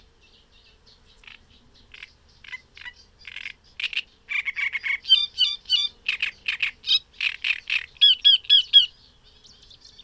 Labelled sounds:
Great Reed Warbler (Acrocephalus arundinaceus)
- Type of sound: song
- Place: Lattes, Hérault, Languedoc-Roussillon Midi-Pyrénées, France
- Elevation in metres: 0
- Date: 2017-05-18 10:00
- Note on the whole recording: Tascam DR05 - Parabole Wildtronics preamplified 48kHz 24 bits. Amplified and bass filter by Audacity. 34-LATTES, réserve du Méjean, le 18 mai 2017